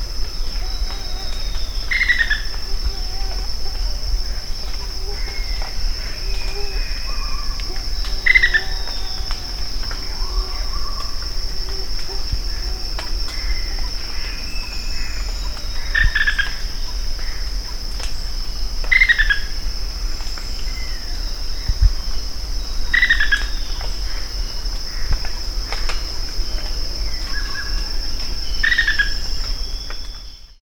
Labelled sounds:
Flammulated Bamboo Tyrant (Hemitriccus flammulatus)
- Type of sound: call?